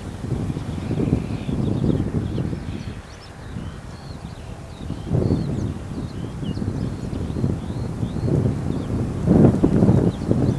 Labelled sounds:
Eurasian Skylark (Alauda arvensis)
- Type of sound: song